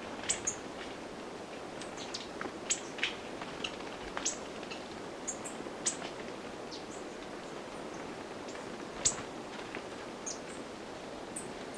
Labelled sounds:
Grey-hooded Bush Tanager (Cnemoscopus rubrirostris)
- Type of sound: call